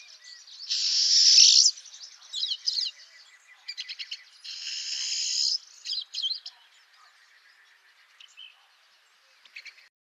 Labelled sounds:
Pine Siskin (Spinus pinus)